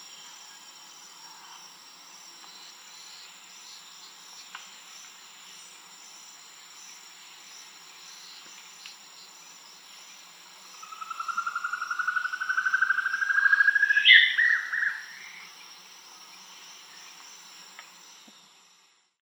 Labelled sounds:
Greyish Mourner (Rhytipterna simplex)
- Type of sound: song